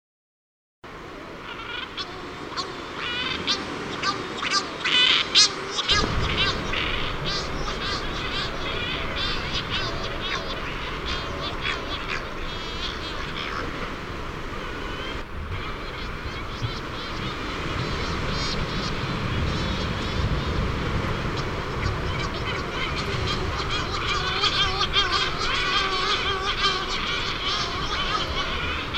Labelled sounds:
Cory's Shearwater (Calonectris borealis)
- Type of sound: song
- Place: Isla de la Gomera (near San Sebastián de La Gomera), Santa Cruz de Tenerife, Canarias, Spain
- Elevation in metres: 10
- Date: 1994-05-01 22:00
- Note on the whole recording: 3 samples of a long recording of 20 minuts, not filtered